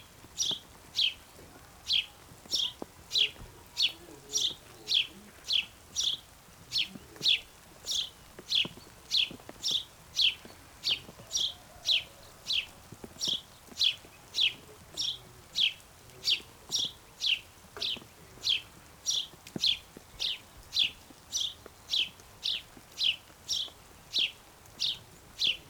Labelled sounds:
House Sparrow (Passer domesticus)